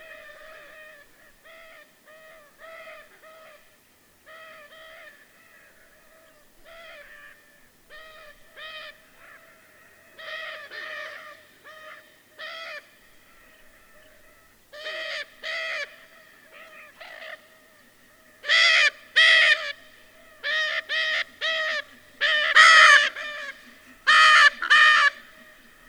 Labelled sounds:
Lear's Macaw (Anodorhynchus leari)
- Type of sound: call